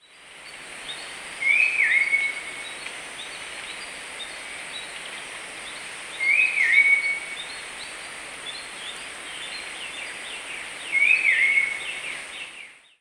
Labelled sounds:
Large Wren-Babbler (Turdinus macrodactylus)
- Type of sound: song
- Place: Gunung Halimun NP, West Java, Indonesia
- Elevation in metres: 1300
- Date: 2015-02-18 08:30